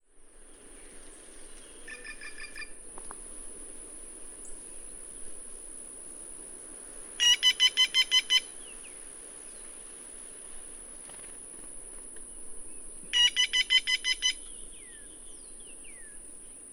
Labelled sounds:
Green Jay (Cyanocorax luxuosus)
- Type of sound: call
- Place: Welder Wildlife Refuge, San Patricio County, Texas, United States
- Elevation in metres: 12
- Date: 2008-05-30 18:56